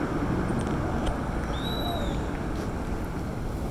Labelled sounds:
Puerto Rican Flycatcher (Myiarchus antillarum)
- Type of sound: call
- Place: Arecibo, Islote, Arecibo, Puerto Rico
- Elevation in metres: 10
- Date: 2019-02-21 07:30